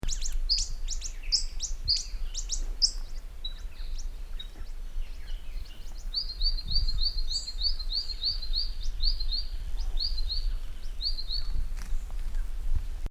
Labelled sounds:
Eastern Spinebill (Acanthorhynchus tenuirostris)
- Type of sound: song
- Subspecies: tenuirostris
- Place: Mogo Creek, Yengo National Park, New South Wales, Australia
- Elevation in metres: 240